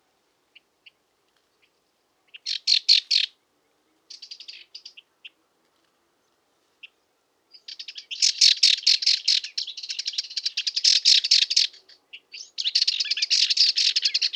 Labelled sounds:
Sardinian Warbler (Curruca melanocephala)
- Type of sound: alarm call, call, song, interaction calls
- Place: Arrondissement d'Istres (near Port-Saint-Louis-du-Rhône), Bouches-du-Rhône, Provence-Alpes-Côte d'Azur, France
- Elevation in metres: 0
- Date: 2023-04-09 11:30